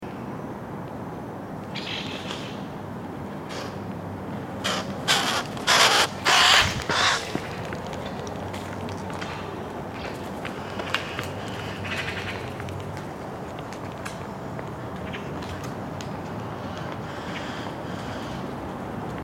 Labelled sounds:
Eurasian Magpie (Pica pica)
- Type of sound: alarm call, call
- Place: Stromovka, Prague, Czech Republic
- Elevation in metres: 200
- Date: 2011-07-19 8:24
- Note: Being attacked by sparrowhawk. They came to me as close as 3-4 meters! And flew away again! It was very likely juvenile sparrowhawk, as other 3-4 were also begging and hunting at the same time. Both species determined visually. Recorded using Fostex FR-2LE, Sennheiser ME-67, HPF on on both devices